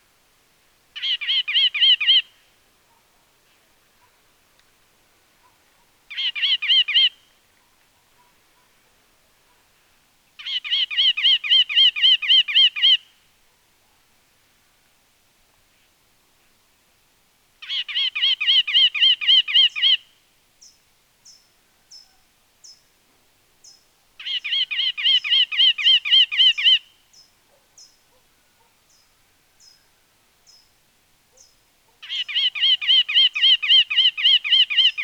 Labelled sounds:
Algerian Nuthatch (Sitta ledanti)
- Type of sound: song